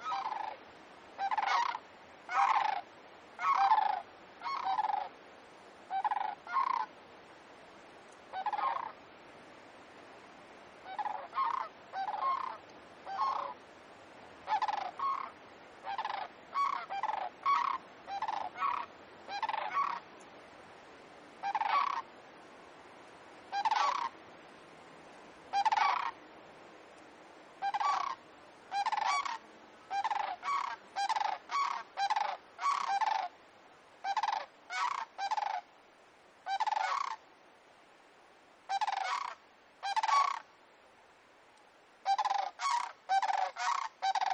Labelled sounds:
Sandhill Crane (Antigone canadensis)
- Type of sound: call